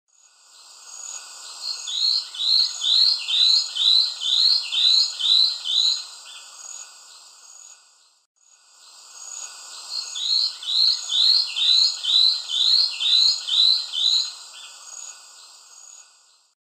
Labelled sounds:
Plain-throated Antwren (Isleria hauxwelli)
- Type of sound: song
- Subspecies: hauxwelli
- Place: Sucumbíos: 'La Selva Jungle Lodge', n bank Río Napo, Ecuador
- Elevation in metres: 220